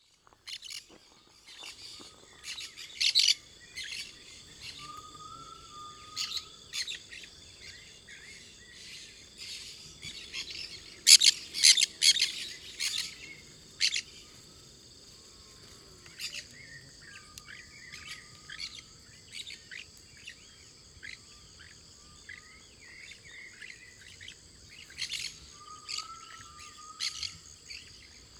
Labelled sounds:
Blaze-winged Parakeet (Pyrrhura devillei)
- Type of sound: call
- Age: adult
- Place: Aquidauana, Mato Grosso do Sul, Brazil
- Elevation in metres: 140
- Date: 2023-11-24 16:00